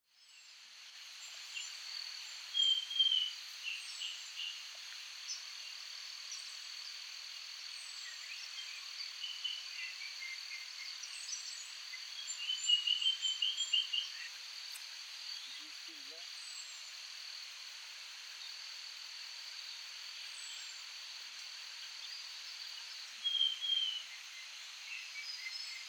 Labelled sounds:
Green Hylia (Hylia prasina)
- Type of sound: song
- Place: Buhoma, Bwindi Impenetrable Forest, Uganda
- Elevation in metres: 1500
- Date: 2015-03-02 08:06